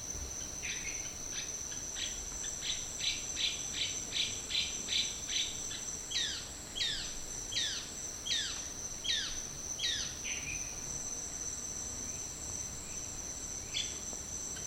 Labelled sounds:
Ochre-bellied Flycatcher (Mionectes oleagineus)